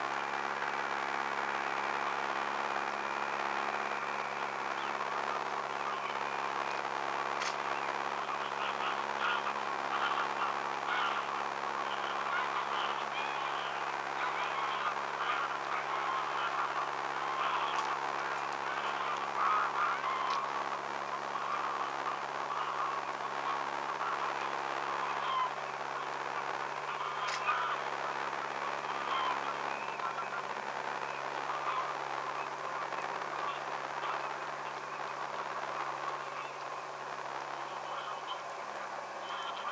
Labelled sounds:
Tundra Bean Goose (Anser serrirostris)